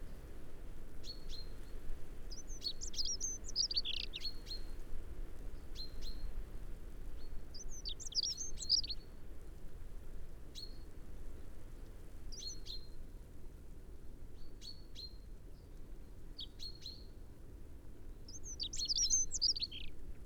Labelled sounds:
Dunnock (Prunella modularis)
- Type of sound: song